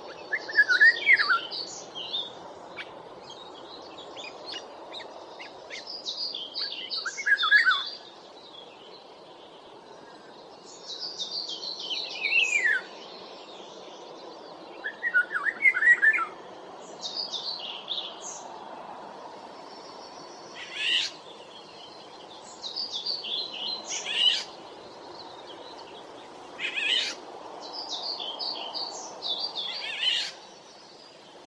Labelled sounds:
Eurasian Golden Oriole (Oriolus oriolus)